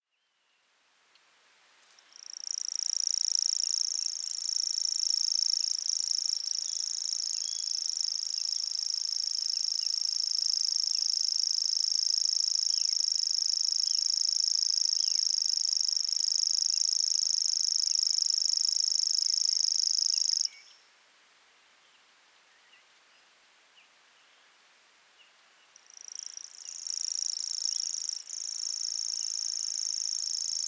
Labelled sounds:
Common Grasshopper Warbler (Locustella naevia)
- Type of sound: song
- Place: Järveküla, Viljandi Parish, Viljandi maakond, Estonia
- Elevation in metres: 50
- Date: 2021-06-23 23:00